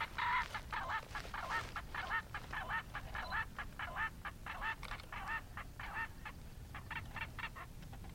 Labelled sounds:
Northern Black Korhaan (Afrotis afraoides)
- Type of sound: alarm call
- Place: Kat Kop Farm 40km north of Cradock, South Africa
- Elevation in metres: 1000
- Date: 2014-08-11 09:30